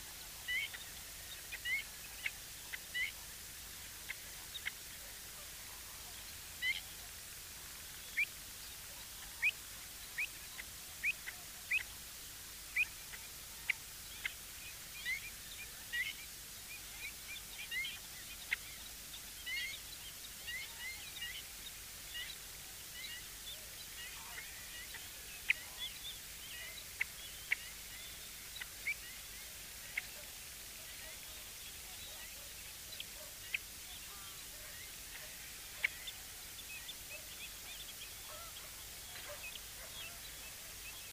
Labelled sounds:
Pied Avocet (Recurvirostra avosetta)
- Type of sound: call